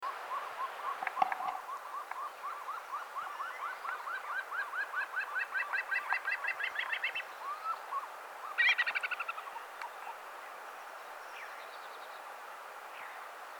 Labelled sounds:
Altai Snowcock (Tetraogallus altaicus)
- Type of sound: call, song
- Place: Baga Bogt, Baruunbayan-Ulaan, Övörkhangai, Mongolia
- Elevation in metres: 2650
- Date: 2017-05-26 17:49